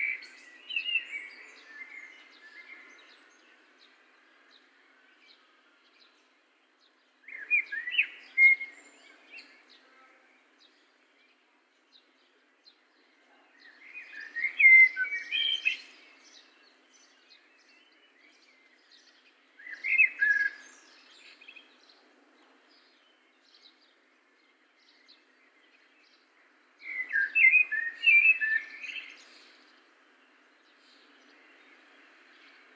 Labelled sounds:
Common Blackbird (Turdus merula)